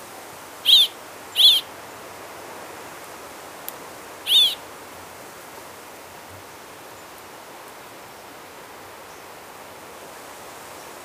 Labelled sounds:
Song Thrush (Turdus philomelos)
- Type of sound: song